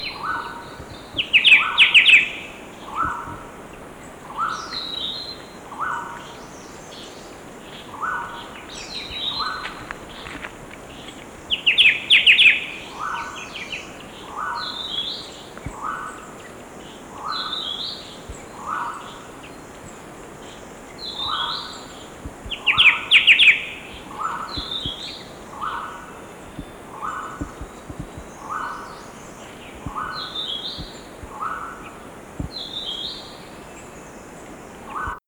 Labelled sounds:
Blyth's Shrike-babbler (Pteruthius aeralatus)
- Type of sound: song
- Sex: male
- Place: Bach Ma National Park, Vietnam
- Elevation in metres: 1000
- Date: 2000-04-27